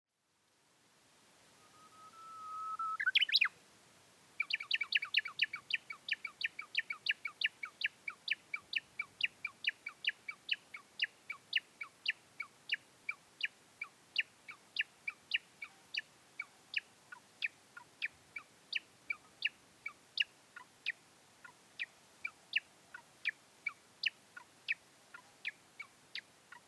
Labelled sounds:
Manchurian Bush Warbler (Horornis canturians)
- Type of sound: alarm call, song
- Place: Laoyugou, Beijing, Beijing Shi, China
- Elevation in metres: 1300
- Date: 2019-08-10 09:55